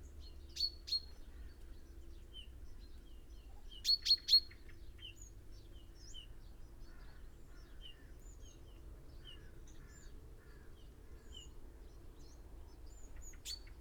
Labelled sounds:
Eurasian Bullfinch (Pyrrhula pyrrhula)
- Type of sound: call